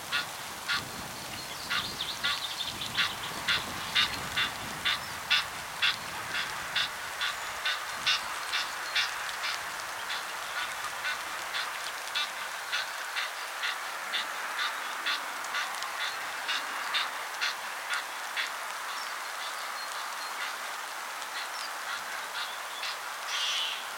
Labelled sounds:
Egyptian Goose (Alopochen aegyptiaca)
- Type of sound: call